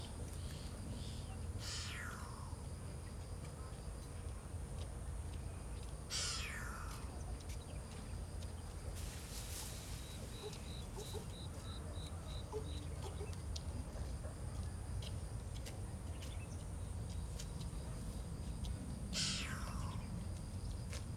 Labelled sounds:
Greater Coucal (Centropus sinensis)
- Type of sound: alarm call, call
- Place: Datong Village, Meilan District, Haikou, Hainan, China
- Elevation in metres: 10
- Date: 2022-10-22 17:53